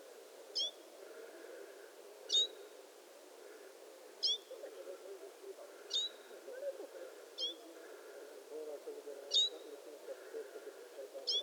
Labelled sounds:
Citril Finch (Carduelis citrinella)
- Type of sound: call, flight call
- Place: Arvieux, Hautes-Alpes, Provence-Alpes-Côte d'Azur, France
- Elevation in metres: 2400
- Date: 2020-07-14 13:00